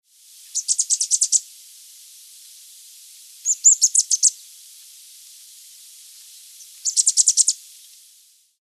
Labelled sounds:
Tamarugo Conebill (Conirostrum tamarugense)
- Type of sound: song
- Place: Valle de Chaca, XV Region, Chile
- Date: 2002-11-02
- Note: 99% From Birds Sounds of Southern South America by Lopez-Lanus (2008)